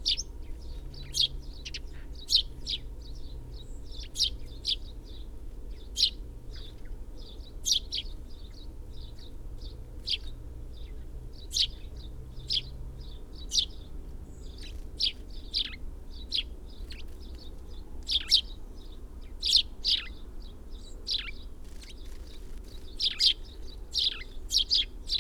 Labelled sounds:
Eurasian Tree Sparrow (Passer montanus)
- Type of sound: call